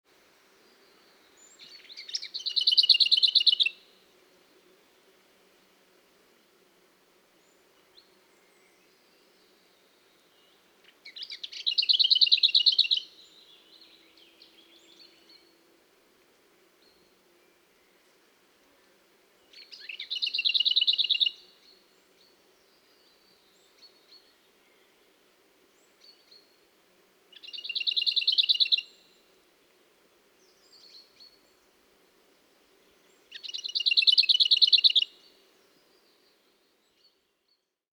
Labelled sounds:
Lesser Whitethroat (Curruca curruca)
- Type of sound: song
- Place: Tivedens National Park, Västergötland, Sweden
- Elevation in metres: 170
- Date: 2014-06-30 09:03